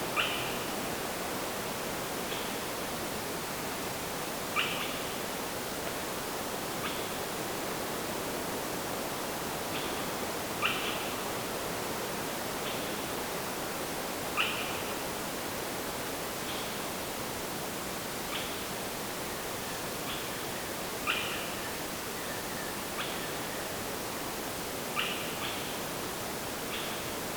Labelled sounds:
African Goshawk (Accipiter tachiro)
- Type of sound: call